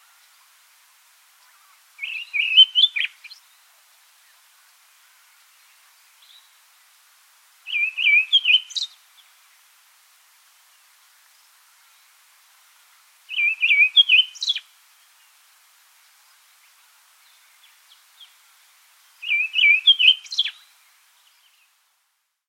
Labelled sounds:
Olive Thrush (Turdus olivaceus)
- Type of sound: song